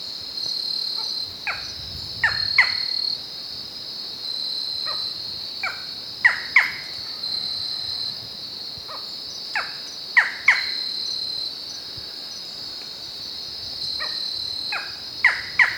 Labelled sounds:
Barred Forest Falcon (Micrastur ruficollis)
- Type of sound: call